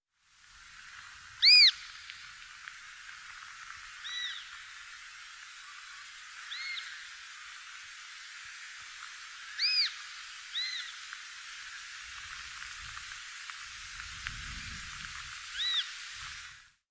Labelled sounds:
Slender-billed Miner (Geositta tenuirostris)
- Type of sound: call
- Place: Pomacocha Lake, Junín, Peru
- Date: 2008-08-08 10:00
- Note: ID certainty 100%. (Archiv. tape 539 side A track 72 seq. A)